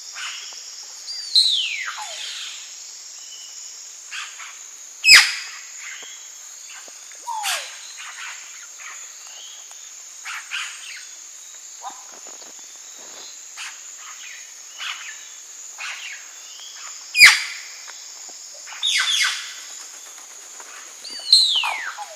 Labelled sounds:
Casqued Oropendola (Cacicus oseryi)